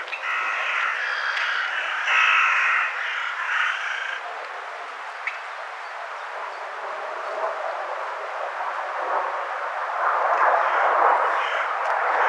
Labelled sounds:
Carrion Crow (Corvus corone)
- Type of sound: call